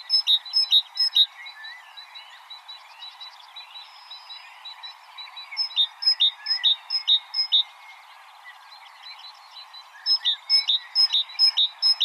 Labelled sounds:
Great Tit (Parus major)
- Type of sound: song